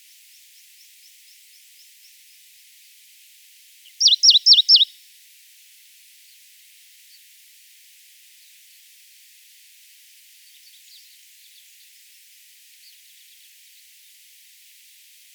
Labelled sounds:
Dusky Warbler (Phylloscopus fuscatus)
- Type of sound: song